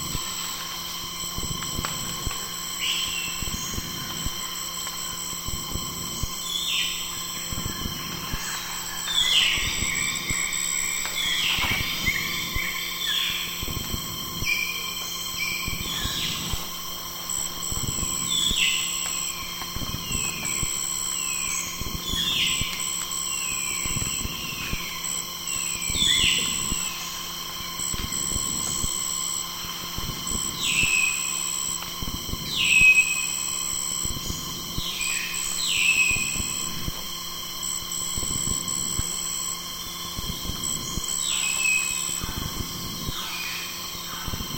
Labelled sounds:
Golden Myna (Mino anais)